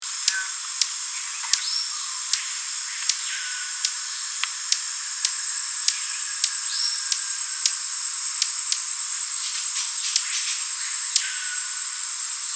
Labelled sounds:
Fork-tailed Woodnymph (Thalurania furcata)
- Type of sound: call
- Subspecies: viridipectus
- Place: Yasuní Research Station, Parque Nacional Yasuní, Orellana, Ecuador
- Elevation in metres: 280
- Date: 2008-01-07 15:30